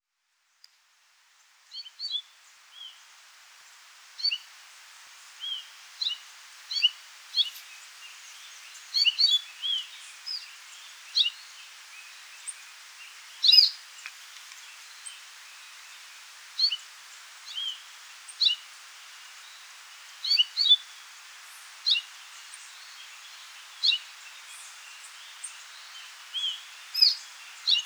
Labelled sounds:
Thick-billed Euphonia (Euphonia laniirostris)
- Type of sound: call, song
- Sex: male
- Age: adult
- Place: Cielito Sur, Cerro Punta, Panama
- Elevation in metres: 1700
- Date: 2023-12-07 07:21